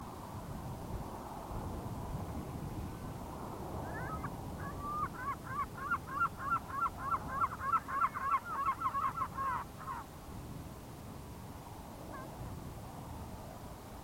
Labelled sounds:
Vega Gull (Larus vegae)
- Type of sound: call
- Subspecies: mongolicus
- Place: Dashinchilen, Bulgan, Mongolia
- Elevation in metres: 950
- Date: 2017-05-29 18:00